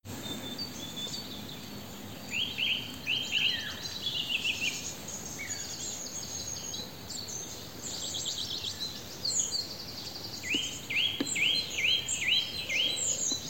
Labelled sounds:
Song Thrush (Turdus philomelos)
- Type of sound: song
- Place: Cuenca Alta del Manzanares (near Soto del Real), Madrid, Comunidad de Madrid, Spain
- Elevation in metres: 1000
- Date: 2020-05-13 8:46